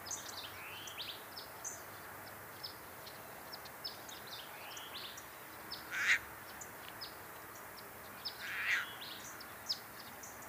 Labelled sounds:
Caspian Tern (Hydroprogne caspia)
- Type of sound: flight call